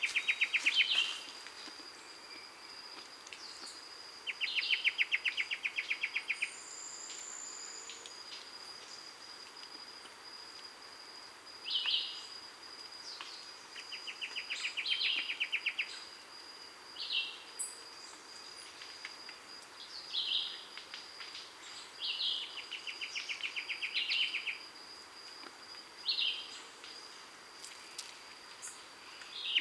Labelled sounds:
Black-hooded Antwren (Formicivora erythronotos)